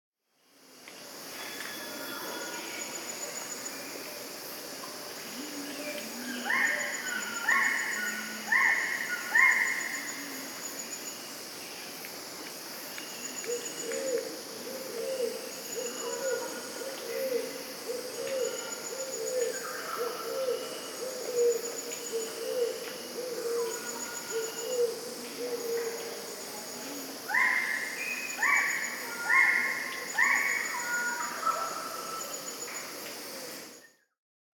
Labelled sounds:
Red Bird-of-paradise (Paradisaea rubra)
- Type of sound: song
- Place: near Marandan Weser, Batanta, Indonesia
- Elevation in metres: 30
- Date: 2019-08-24 16:00